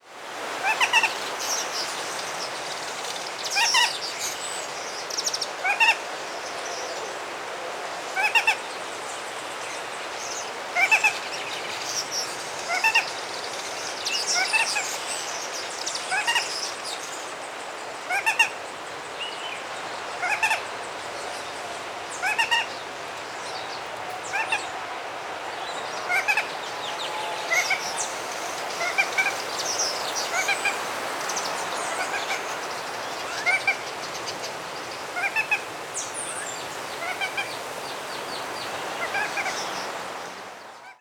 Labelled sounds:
Common Moorhen (Gallinula chloropus)
- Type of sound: call
- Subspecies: pyrrhorrhoa
- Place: Estuaire de la rivière Saint-Etienne, Saint-Louis, France
- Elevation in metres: 10
- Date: 2017-10-07 10:10